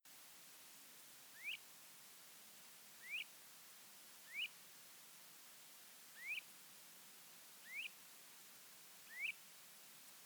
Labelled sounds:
LeConte's Thrasher (Toxostoma lecontei)
- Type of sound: call
- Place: Mule Mountains, Riverside County, California, United States
- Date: 2012-09-12